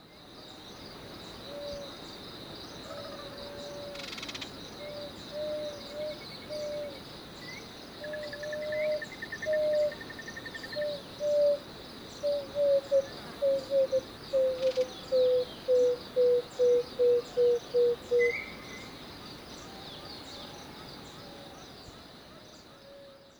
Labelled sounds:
Black-billed Wood Dove (Turtur abyssinicus)
- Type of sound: song
- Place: Guembeul area, Saint-Louis, Senegal
- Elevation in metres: 0
- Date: 2018-10-07 08:00
- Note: Same as XC437899